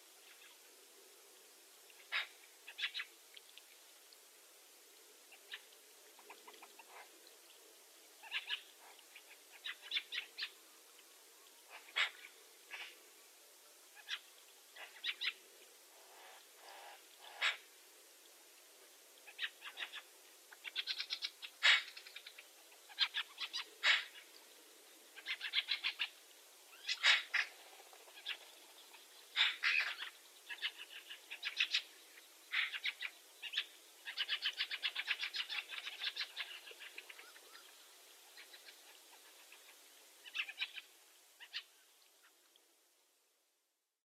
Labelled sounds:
Eurasian Magpie (Pica pica)
- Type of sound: call